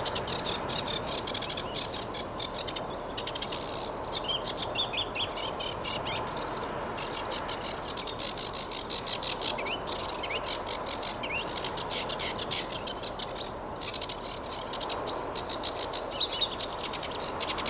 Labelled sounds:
Sedge Warbler (Acrocephalus schoenobaenus)
- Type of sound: song